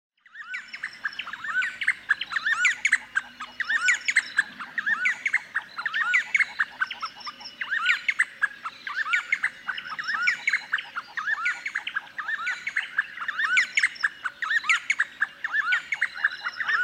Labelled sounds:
D'Arnaud's Barbet (Trachyphonus darnaudii)